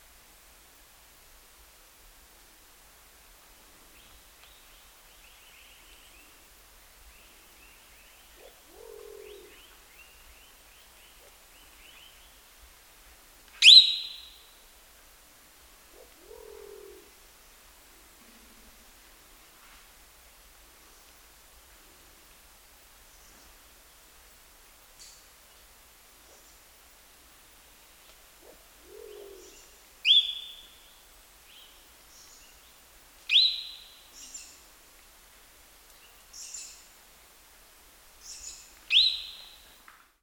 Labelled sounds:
Grey-headed Parakeet (Psittacula finschii)
- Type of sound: call